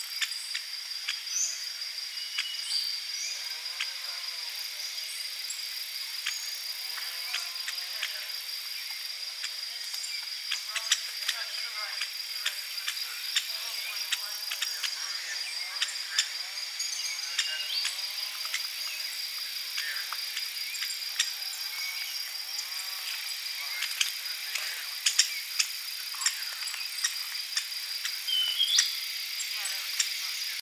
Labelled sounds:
Smoky-brown Woodpecker (Leuconotopicus fumigatus)
- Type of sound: call